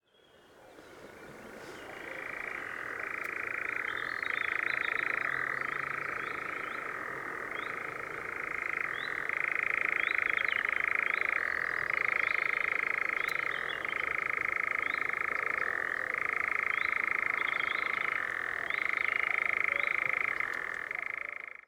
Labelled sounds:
European Nightjar (Caprimulgus europaeus)
- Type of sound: song
- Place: Uddel, Apeldoorn, Gelderland, Netherlands
- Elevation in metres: 50
- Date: 2021-05-17 21:44